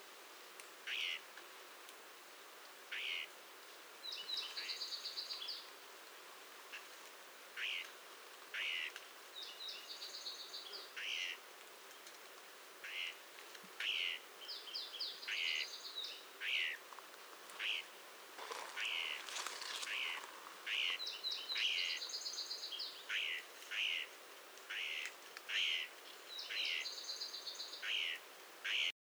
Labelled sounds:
Hooded Grosbeak (Hesperiphona abeillei)
- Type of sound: call